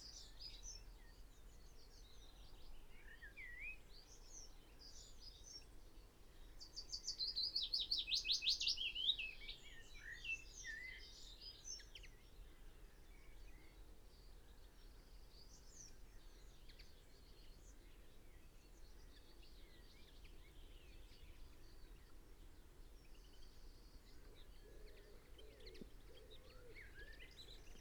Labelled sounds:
Willow Warbler (Phylloscopus trochilus)
- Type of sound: song